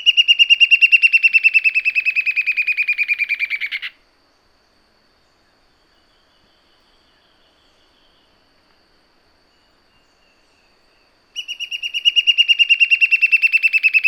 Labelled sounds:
White-browed Antbird (Myrmoborus leucophrys)
- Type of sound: song